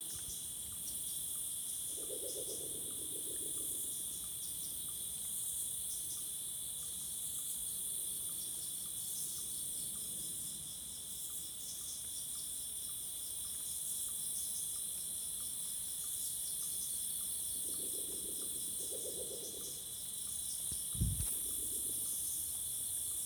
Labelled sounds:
Tawny-browed Owl (Pulsatrix koeniswaldiana)
- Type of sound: song
- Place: Santo André, Santo André, São Paulo, Brazil
- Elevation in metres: 900
- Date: 2019-01-26 21:00
- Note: Male and female in duet, singing from the same branch